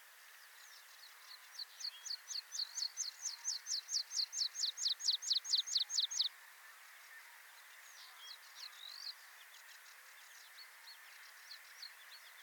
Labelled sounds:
Meadow Pipit (Anthus pratensis)
- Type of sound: song
- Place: Asköviken, Västerås, Sweden
- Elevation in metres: 10
- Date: 2015-06-13 03:31
- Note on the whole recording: Song from a bird on the ground in a pasture